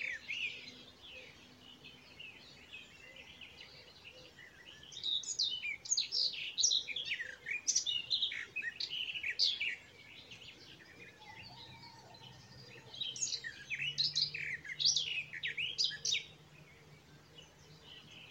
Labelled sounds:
Garden Warbler (Sylvia borin)
- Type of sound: song